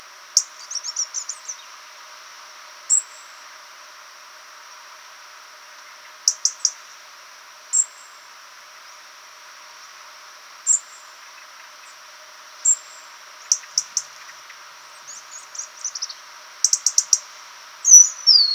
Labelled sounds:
European Robin (Erithacus rubecula)
- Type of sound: call, song
- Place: Île-de-Sein, Finistère, Bretagne, France
- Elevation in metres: 0
- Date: 2021-09-25 08:30